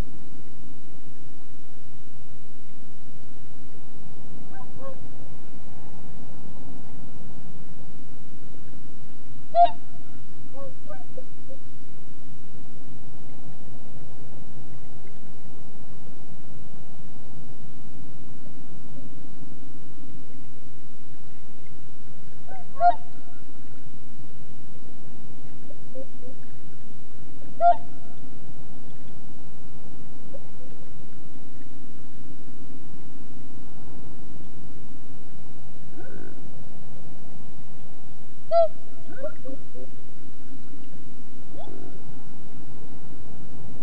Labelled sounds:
Whooper Swan (Cygnus cygnus)
- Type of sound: call